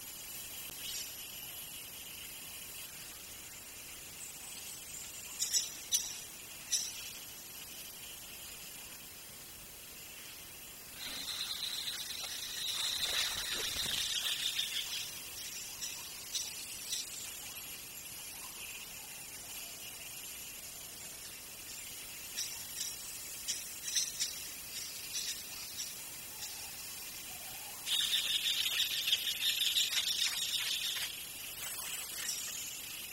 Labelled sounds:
Maroon Woodpecker (Blythipicus rubiginosus)
- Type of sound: call, song
- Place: Panti Bird Sanctuary, Johor, Malaysia
- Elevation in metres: 30
- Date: 2015-04-20 09:00